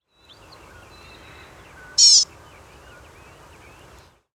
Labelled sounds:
Golden-headed Cisticola (Cisticola exilis)
- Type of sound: call
- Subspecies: exilis
- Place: Castlereagh, Penrith City Council, New South Wales, Australia
- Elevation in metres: 20
- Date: 2020-04-22 09:00